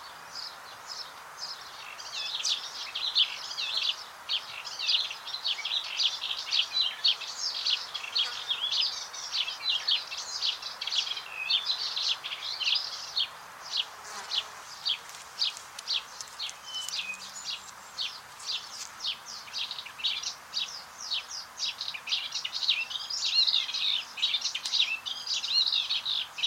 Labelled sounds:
Melodious Warbler (Hippolais polyglotta)
- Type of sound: song